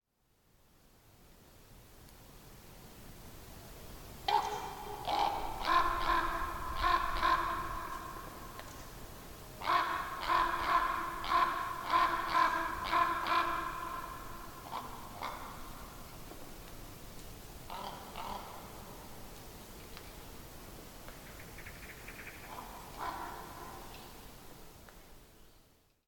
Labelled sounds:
Northern Raven (Corvus corax)
- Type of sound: call
- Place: Fara San Martino, Provincia di Chieti, Abruzzo, Italy
- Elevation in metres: 440
- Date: 2022-08-16 06:00
- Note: A pair calling from the walls of the Gorges of Fara